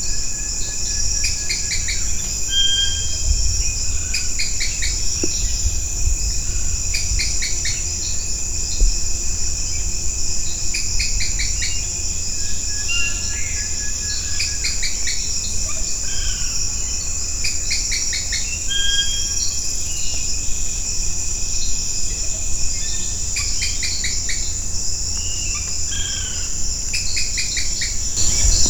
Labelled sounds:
Long-crested Pygmy Tyrant (Lophotriccus eulophotes)
- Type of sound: song